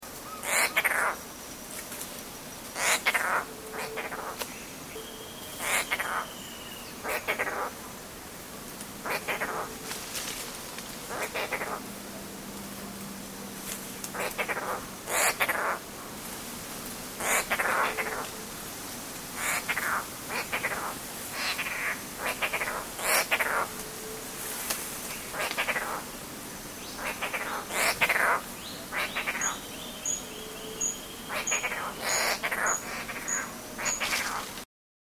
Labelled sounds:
Squirrel Cuckoo (Piaya cayana)
- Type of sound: call
- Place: Campo Mourão, estado do Paraná., Brazil
- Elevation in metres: 500
- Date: 2017-08-26 15:30